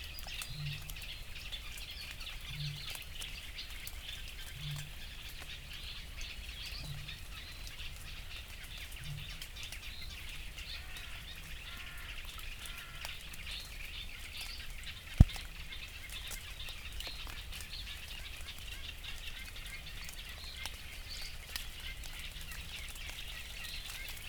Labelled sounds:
Eurasian Bittern (Botaurus stellaris)
- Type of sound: song